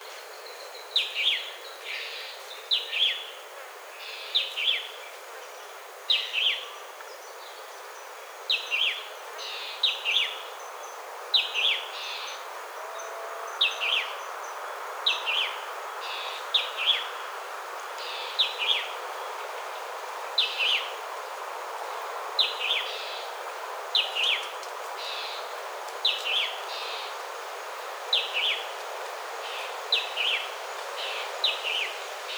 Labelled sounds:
Black-and-white Shrike-flycatcher (Bias musicus)
- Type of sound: call
- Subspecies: changamwensis
- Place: Imenti Forest (near Meru), Forest, Meru County, Kenya
- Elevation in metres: 1200
- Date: 2023-03-07 14:00
- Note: Male and three females in high treetops of roadside woodland